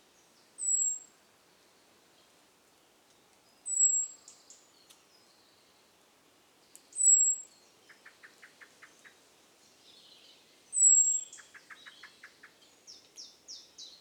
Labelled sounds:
Common Blackbird (Turdus merula)
- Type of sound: alarm call
- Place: Arrondissement de Montbard (near Pouillenay), Côte-d'Or, Bourgogne-Franche-Comté, France
- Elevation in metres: 380
- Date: 2023-06-10 21:22